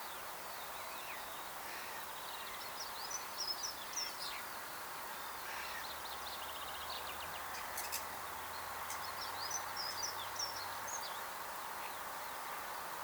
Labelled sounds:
Common Starling (Sturnus vulgaris)